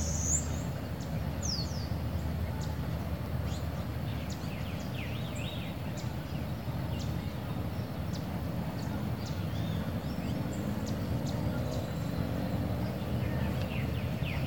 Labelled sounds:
Blue-and-white Swallow (Pygochelidon cyanoleuca)
- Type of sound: song